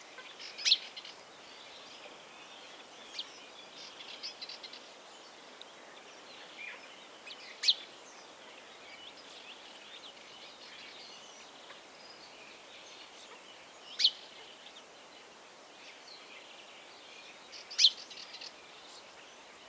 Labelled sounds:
Common Chaffinch (Fringilla coelebs)
- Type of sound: call
- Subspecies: spodiogenys
- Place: Djebel Zaghouan, Zaghouan, Tunisia
- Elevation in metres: 700
- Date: 2016-02-25 12:40